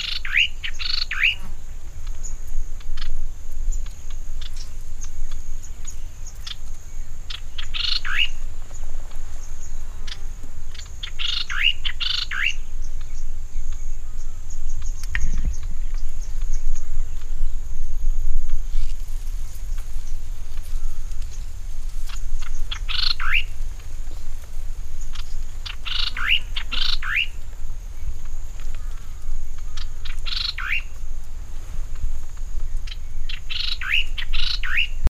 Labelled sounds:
Marsh Babbler (Pellorneum palustre)
- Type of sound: song